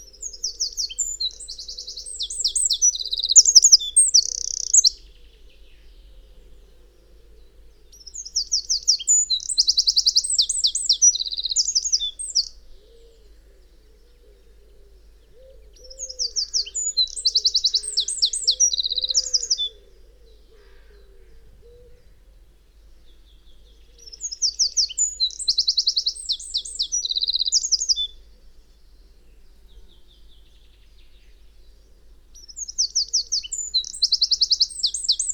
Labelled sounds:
Eurasian Wren (Troglodytes troglodytes)
- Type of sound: song